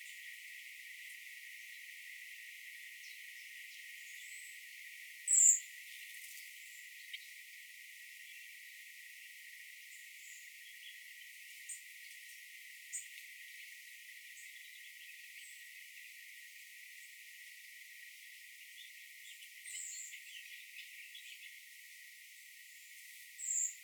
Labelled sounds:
Common Blackbird (Turdus merula)
- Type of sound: call